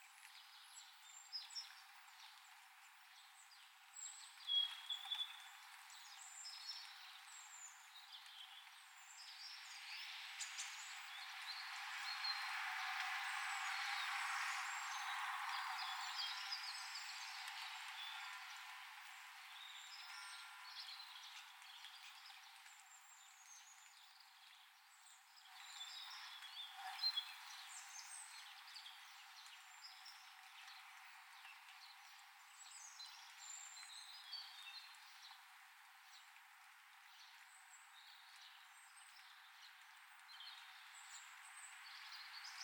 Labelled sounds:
European Robin (Erithacus rubecula)
- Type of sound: song